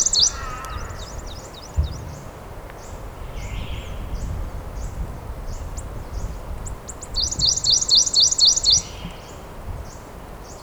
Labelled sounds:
Western Crowned Warbler (Phylloscopus occipitalis)
- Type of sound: song